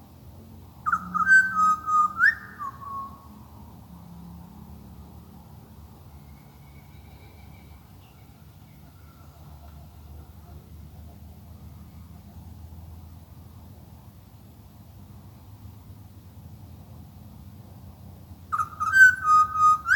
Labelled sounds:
Pied Butcherbird (Cracticus nigrogularis)
- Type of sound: dawn song